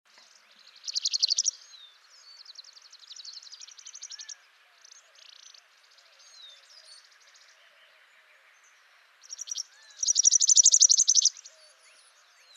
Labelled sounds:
Chipping Sparrow (Spizella passerina)
- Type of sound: subsong
- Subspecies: arizonae
- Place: Portal, Arizona, United States
- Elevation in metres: 1400
- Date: 2015-04-27 07:46
- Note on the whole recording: multiple wintering birds present; interval shortened at 1:57; I am calling it subsong, believing that younger birds are practicing for the breeding grounds